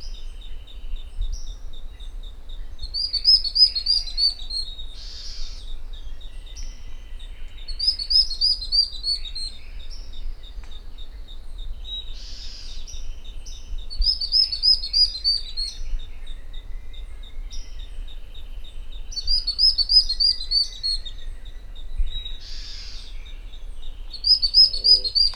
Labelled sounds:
White-bibbed Antbird (Myrmoderus loricatus)
- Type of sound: song